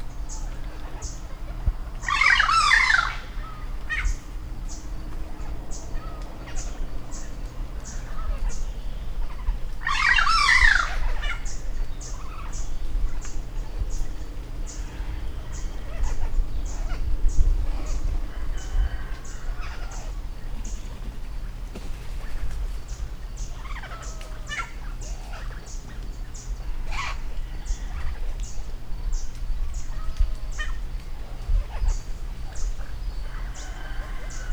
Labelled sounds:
Cuban Crow (Corvus nasicus)
- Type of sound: call